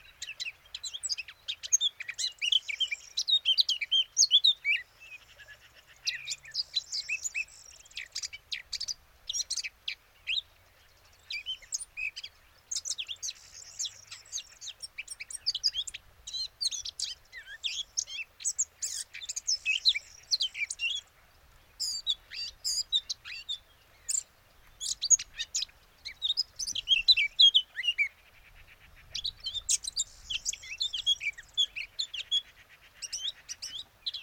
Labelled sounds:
Eurasian Blackcap (Sylvia atricapilla)
- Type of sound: song